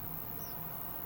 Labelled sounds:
Tree Pipit (Anthus trivialis)
- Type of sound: nocturnal flight call
- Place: Aéroport Chambéry Savoie Mont Blanc (near La Motte-Servolex), Savoie, Auvergne-Rhône-Alpes, France
- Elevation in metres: 240
- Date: 2021-09-02 02:00
- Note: Nocmig record